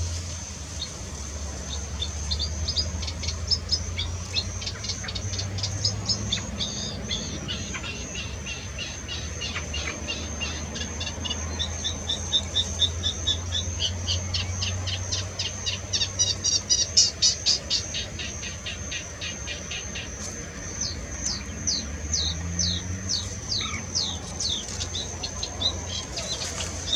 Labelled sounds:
African Reed Warbler (Acrocephalus baeticatus)
- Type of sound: song